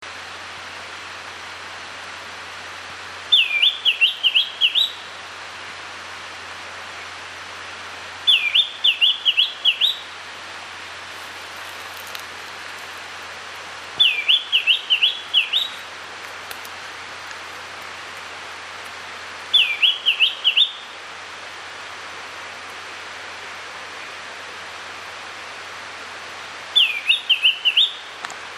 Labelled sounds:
Greenish Schiffornis (Schiffornis virescens)
- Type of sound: vocalização agressiva de defesa após playback
- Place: Palma Sola, Santa Catarina, Brazil
- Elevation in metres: 850
- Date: 2013-09-14 17:00